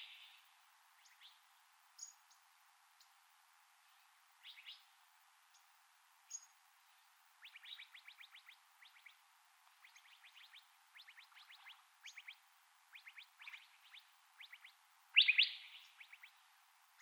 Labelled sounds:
Curve-billed Thrasher (Toxostoma curvirostre)
- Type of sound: call